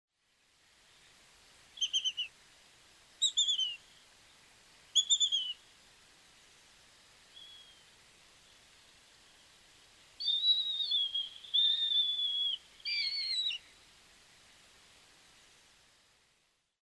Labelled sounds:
Plumbeous Kite (Ictinia plumbea)
- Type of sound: whistles
- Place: Serrania de Acambuco (camino al Pozo Tuyunti), Tartagal, Salta, Argentina
- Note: A couple copulating high in a tree on a nude branch